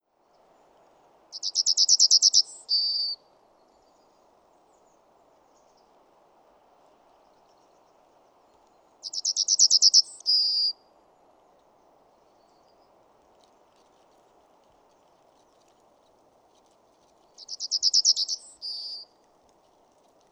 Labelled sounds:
Yellowhammer (Emberiza citrinella)
- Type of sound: song
- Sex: male
- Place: Baggböle, Umeå, Västerbottens län, Sweden
- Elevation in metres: 10
- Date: 2019-03-25 07:00